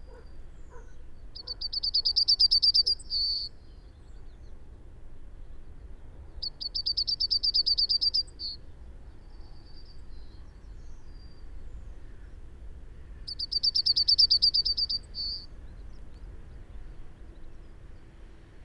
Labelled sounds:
Yellowhammer (Emberiza citrinella)
- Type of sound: song